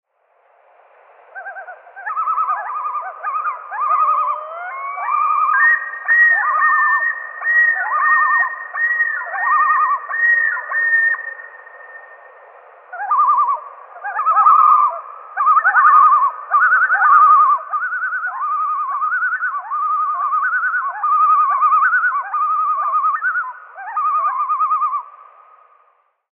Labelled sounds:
Common Loon (Gavia immer)
- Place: Kenora, Ontario, Canada
- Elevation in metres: 500
- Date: 2006-06-05 22:00
- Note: This is one of my favourite sounds, a true symbol of Canada. A nocturnal duet